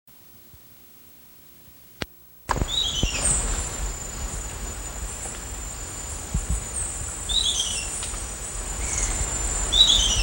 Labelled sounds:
Scaled Antbird (Drymophila squamata)
- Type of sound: song
- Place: PMB land SW of Itubare, Bahia, Brazil
- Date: 2001-07-18 13:02